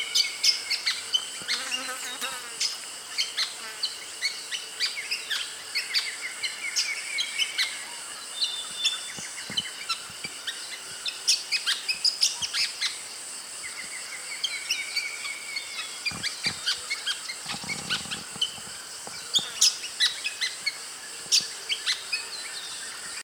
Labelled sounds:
Crested Malimbe (Malimbus malimbicus)
- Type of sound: song